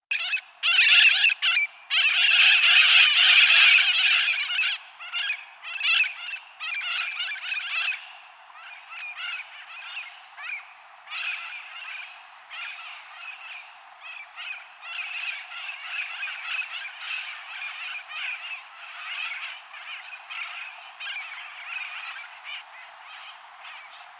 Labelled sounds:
Mitred Parakeet (Psittacara mitratus)
- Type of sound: call
- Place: Pomacochas, Amazonas, Peru
- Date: 2007-12-27 16:50
- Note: ID certainty 80%. (Archiv. tape 522 side A track 175 seq. A)